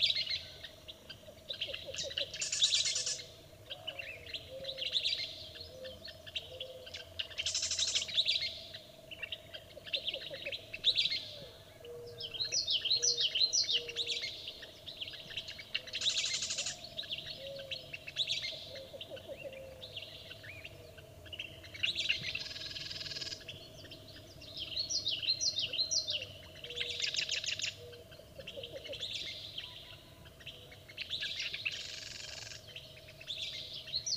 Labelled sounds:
Least Bittern (Ixobrychus exilis)
- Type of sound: song